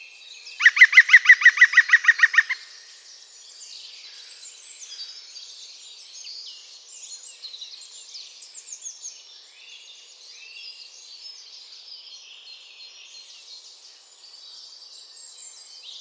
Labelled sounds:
European Green Woodpecker (Picus viridis)
- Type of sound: song
- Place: Ville-d'Avray, Hauts-de-Seine, Île-de-France, France
- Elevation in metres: 120
- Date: 2020-04-04 07:00